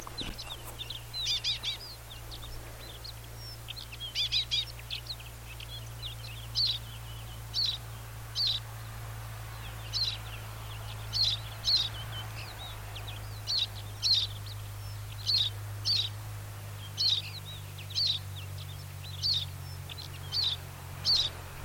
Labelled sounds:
Rock Sparrow (Petronia petronia)
- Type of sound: call
- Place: Kanda Shan Pass, Qinghai, China
- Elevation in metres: 4300
- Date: 2014-07-07 08:30